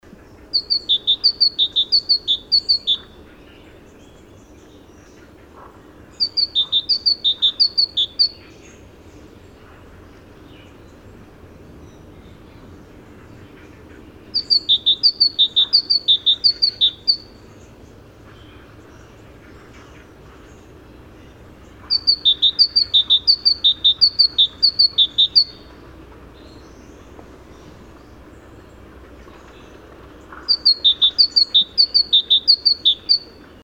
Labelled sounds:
Great Tit (Parus major)
- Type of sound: song
- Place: Vinya nova, Collbató, Catalunya, Spain
- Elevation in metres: 420
- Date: 2015-01-17 11:57